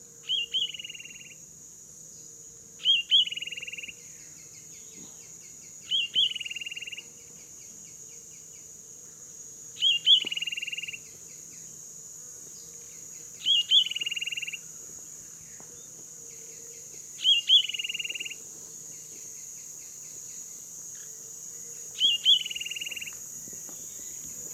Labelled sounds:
Ashy-headed Greenlet (Hylophilus pectoralis)
- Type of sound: song
- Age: adult
- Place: Quebrada Upaquihua, San Martin dept., Peru
- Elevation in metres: 260
- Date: 2022-11-08 08:00